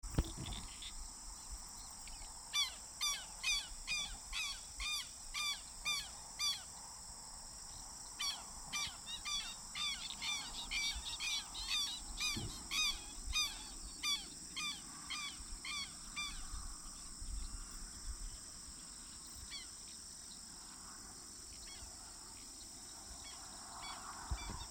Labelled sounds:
Southern Lapwing (Vanellus chilensis)
- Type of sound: flight call, song
- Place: Victoria, Entre Ríos, Argentina
- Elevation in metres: 10
- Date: 2017-02-06 19:00
- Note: Recorded in wetland lagoon